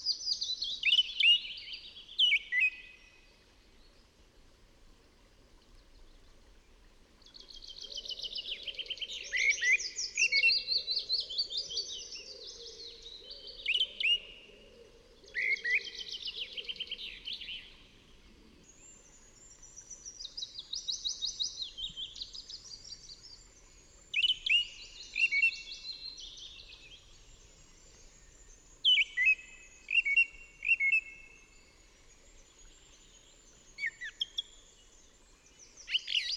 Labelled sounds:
Mistle Thrush (Turdus viscivorus)
- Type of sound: song